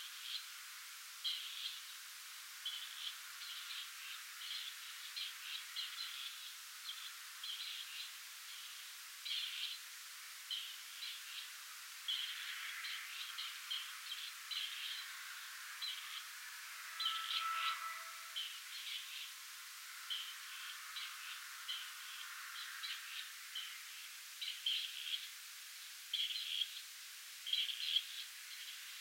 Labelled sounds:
Grey Partridge (Perdix perdix)